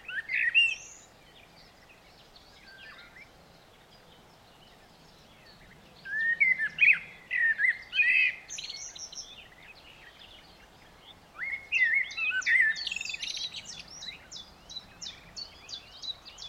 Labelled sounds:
Common Blackbird (Turdus merula)
- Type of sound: song